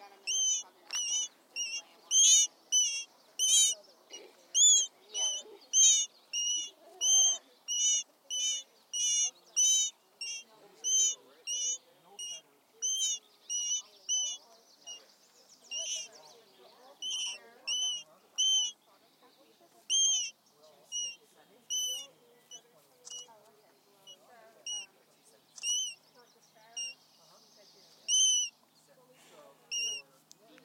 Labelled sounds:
Vermilion Flycatcher (Pyrocephalus obscurus)
- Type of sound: alarm call
- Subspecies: flammeus
- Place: Hassayampa River Preserve, Maricopa, Arizona, United States
- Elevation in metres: 600
- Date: 2013-04-07 08:50
- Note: Alarm calls of a female in-hand, being processed during banding